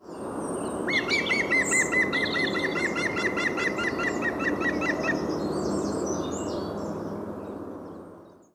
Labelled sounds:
European Green Woodpecker (Picus viridis)
- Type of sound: call
- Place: Haldon Forest, Devon, United Kingdom
- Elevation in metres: 252